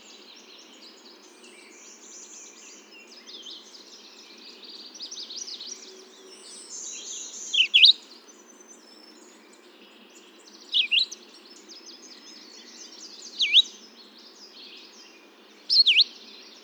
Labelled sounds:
Philadelphia Vireo (Vireo philadelphicus)